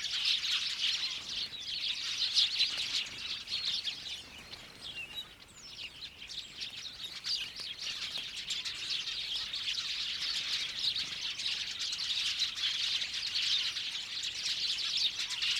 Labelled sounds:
Eurasian Tree Sparrow (Passer montanus)